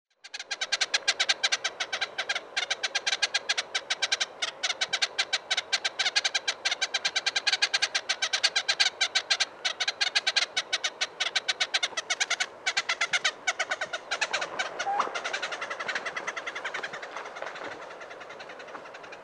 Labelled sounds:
Greater Honeyguide (Indicator indicator)
- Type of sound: call
- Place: Dawa River, Ethiopia
- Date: 2015-12-14 10:00